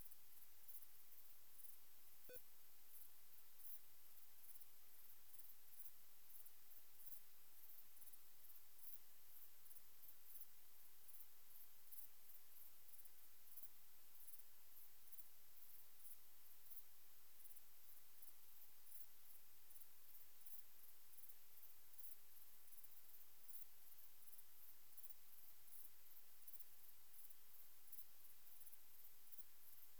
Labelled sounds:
Dark Bush-cricket (Pholidoptera griseoaptera)
- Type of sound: calling song
- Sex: male
- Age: adult
- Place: Vaals, Vijlen, Groenenweg, Netherlands
- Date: 2015-07-23 23:14